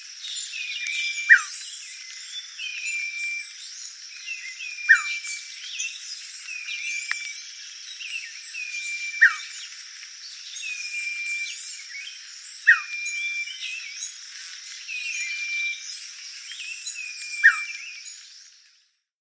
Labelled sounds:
Black-striped Sparrow (Arremonops conirostris)
- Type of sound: call
- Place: Reserva Mangaloma, Pichincha, Ecuador
- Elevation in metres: 850
- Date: 2015-03-15 06:30
- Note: same bird as XC217491